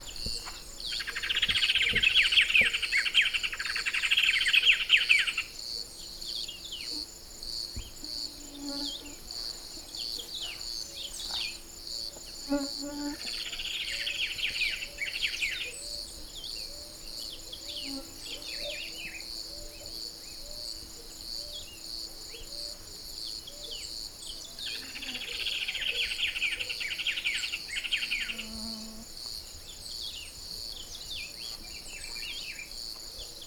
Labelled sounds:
White-rumped Tanager (Cypsnagra hirundinacea)
- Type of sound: song
- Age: adult
- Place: Brotas, Brotas, São Paulo, Brazil
- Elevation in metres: 650
- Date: 2019-12-26 17:30